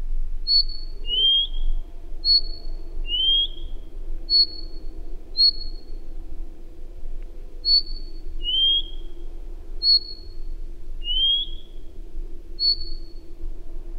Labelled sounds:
Blyth's Reed Warbler (Acrocephalus dumetorum)
- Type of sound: song